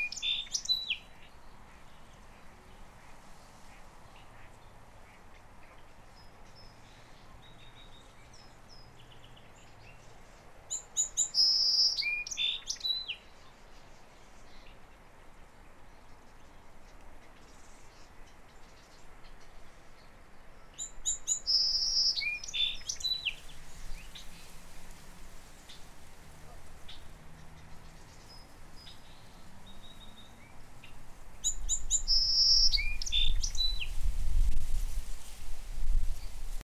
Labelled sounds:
Song Sparrow (Melospiza melodia)
- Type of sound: song